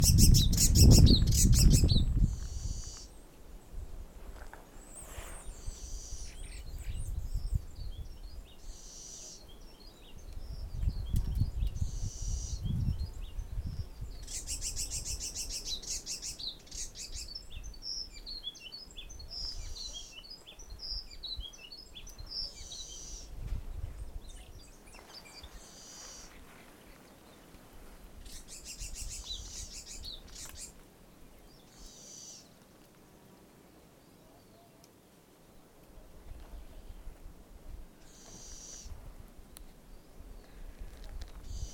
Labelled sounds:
Timberline Wren (Thryorchilus browni)
- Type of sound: song
- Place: Volcan Irazu National Park, Costa Rica
- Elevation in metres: 3400
- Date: 2019-03-10 08:30